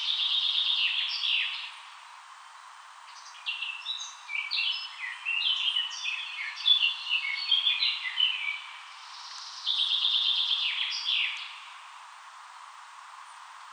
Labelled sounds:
Eurasian Blackcap (Sylvia atricapilla)
- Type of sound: song